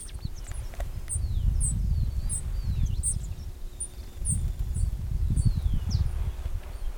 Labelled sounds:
Volcano Junco (Junco vulcani)
- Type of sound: call
- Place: Volcan Irazu National Park, Costa Rica
- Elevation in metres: 3400
- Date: 2019-03-10 06:00